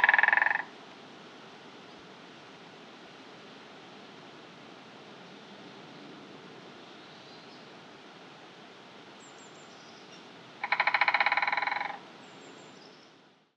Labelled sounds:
White-backed Woodpecker (Dendrocopos leucotos)
- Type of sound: drumming